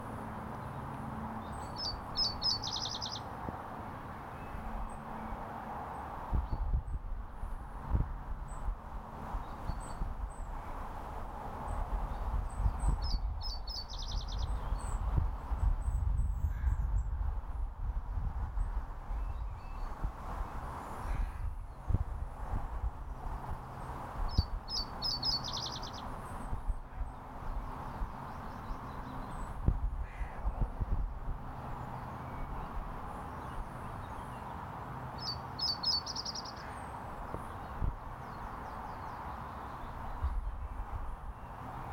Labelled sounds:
Common Reed Bunting (Emberiza schoeniclus)
- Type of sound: song
- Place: Kerry Pike, Mount Desert, Cork, County Cork, Ireland
- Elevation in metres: 40
- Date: 2017-05-16 16:00